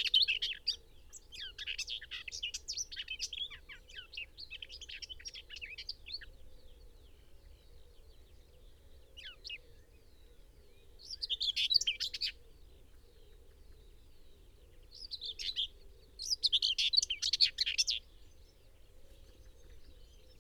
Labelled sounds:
Common Whitethroat (Curruca communis)